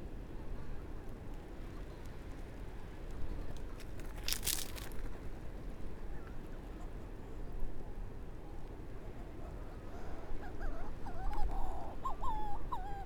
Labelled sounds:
Manx Shearwater (Puffinus puffinus)
- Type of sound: call